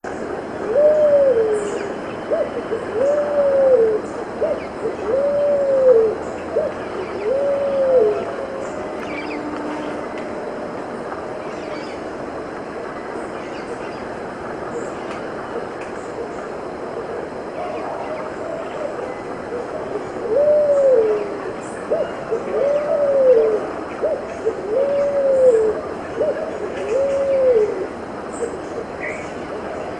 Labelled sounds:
Pale-vented Pigeon (Patagioenas cayennensis)
- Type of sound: song
- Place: Salete, Santa Catarina, Brazil
- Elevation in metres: 550
- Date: 2012-01-29 07:49